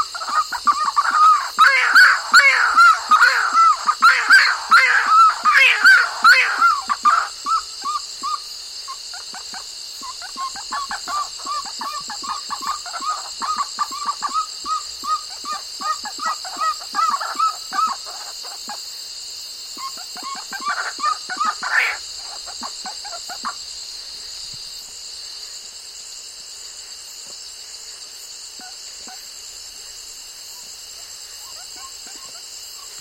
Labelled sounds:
Pale-vented Bush-hen (Amaurornis moluccana)
- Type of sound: call